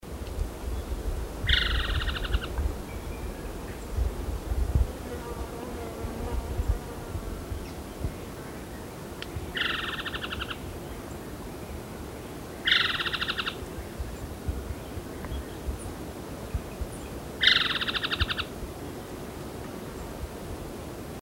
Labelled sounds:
Masked Trogon (Trogon personatus)
- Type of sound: call
- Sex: female
- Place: Zamora-Chinchipe: Reserva Tapichalaca, Ecuador
- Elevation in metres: 2580
- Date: 2006-09-28 07:50
- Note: Subspecies uncertain. Humid forest